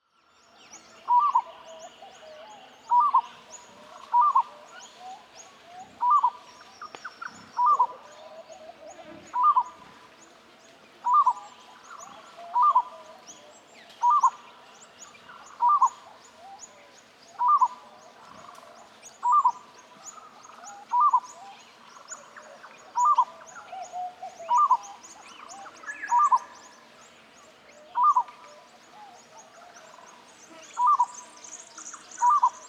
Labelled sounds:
Peaceful Dove (Geopelia placida)
- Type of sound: song
- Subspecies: placida
- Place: Twelve Mile Lagoon, Lakefield National Park, Queensland, Australia
- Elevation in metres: 50
- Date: 2018-09-04 10:00